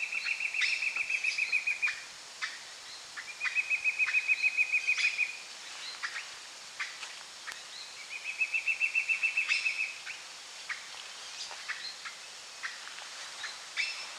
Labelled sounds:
Western Fire-eye (Pyriglena maura)
- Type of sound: song